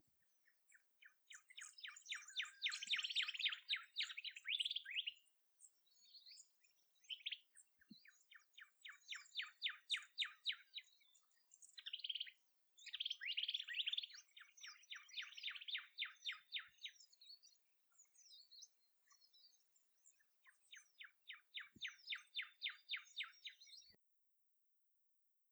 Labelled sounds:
Gilbert's Whistler (Pachycephala inornata)
- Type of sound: song
- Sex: male
- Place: Gluepot, South Australia, Australia
- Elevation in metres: 50
- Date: 2017-05-20 10:00
- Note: Adult male bird calling from height of 2-4m in mallee. Weather sunny and fine